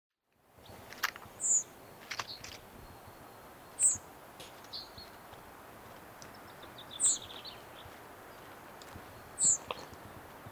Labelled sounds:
Yellowhammer (Emberiza citrinella)
- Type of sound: call
- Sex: male
- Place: Rotlia Stange, County of Hedmark, Norway
- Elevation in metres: 150
- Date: 2017-03-28 09:10